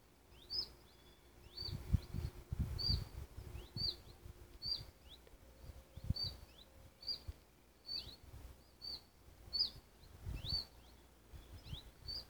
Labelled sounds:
Common Chiffchaff (Phylloscopus collybita)
- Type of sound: call